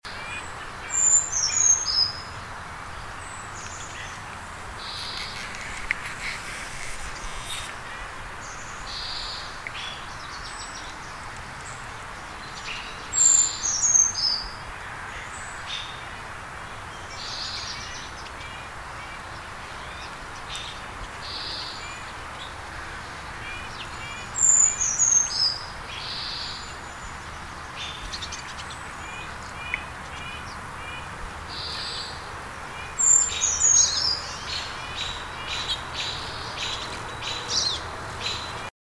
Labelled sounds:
Brown Creeper (Certhia americana)
- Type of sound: song
- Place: Swan Lake, Victoria, Vancouver Island, BC, Canada
- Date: 2012-07-11 06:31